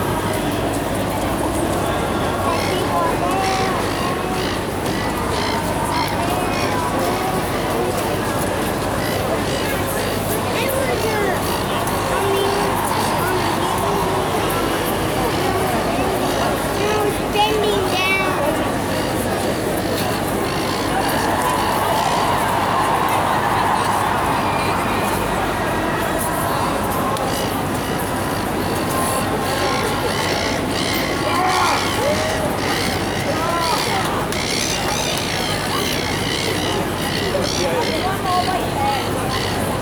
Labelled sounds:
Silver Gull (Chroicocephalus novaehollandiae)
- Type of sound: call